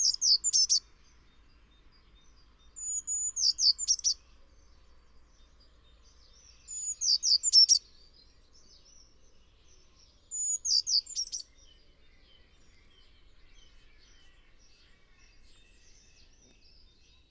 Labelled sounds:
Eurasian Blue Tit (Cyanistes caeruleus)
- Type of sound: call, song
- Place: Ryedale District (near Helperthorpe), North Yorkshire, England, United Kingdom
- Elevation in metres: 80
- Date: 2017-04-15 05:34